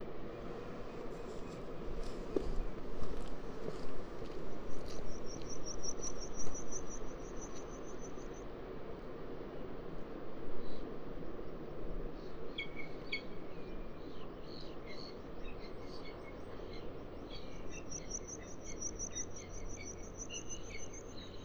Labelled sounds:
Peregrine Falcon (Falco peregrinus)
- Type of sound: call
- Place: Tory Island, County Donegal, County Donegal, Ireland
- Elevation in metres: 10
- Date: 2023-06-18 08:00